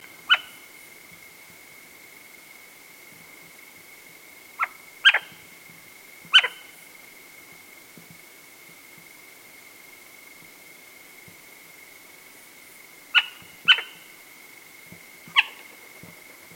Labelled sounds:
Western Screech Owl (Megascops kennicottii)
- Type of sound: alarm call
- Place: Cloud Burst Summit, San Gabriel Mountains, Los Angeles County, California, United States
- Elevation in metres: 2100
- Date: 2014-08-06 21:25